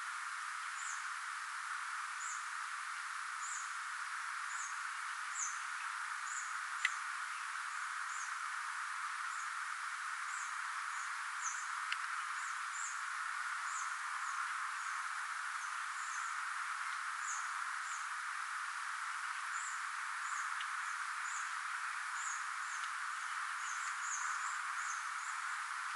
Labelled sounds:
Hawfinch (Coccothraustes coccothraustes)
- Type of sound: call